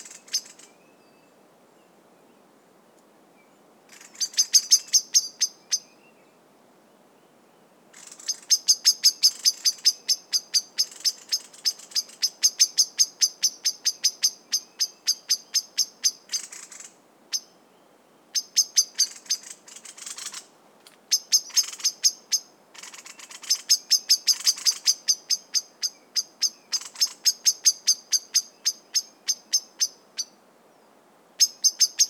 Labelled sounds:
Common Blackbird (Turdus merula)